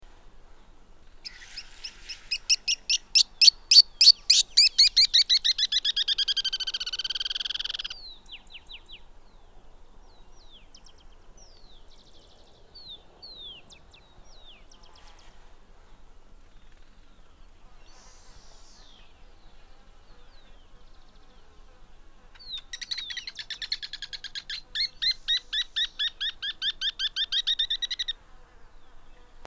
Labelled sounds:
Dark-winged Canastero (Asthenes arequipae)
- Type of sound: song
- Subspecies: undescribed
- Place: Nazca-Cuzco Highway, 17km east of Puquio, Ayacucho, Peru
- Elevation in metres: 3600
- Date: 2011-03-29 09:40
- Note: Undescribed population of Dark-winged Canastero; natural vocalization. From a single bird on top of a large boulder, near a nest in a short shrub